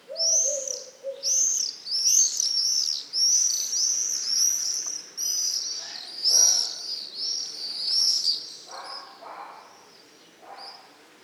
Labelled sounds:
Common Swift (Apus apus)
- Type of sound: alarm call, call, flight call
- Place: Valensole, Alpes-de-Haute-Provence, Provence-Alpes-Côte d'Azur, France
- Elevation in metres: 600
- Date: 2018-06-16 21:00